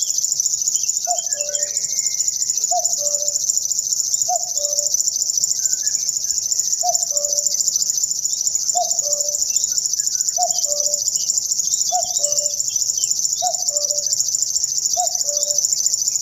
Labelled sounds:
River Warbler (Locustella fluviatilis)
- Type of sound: song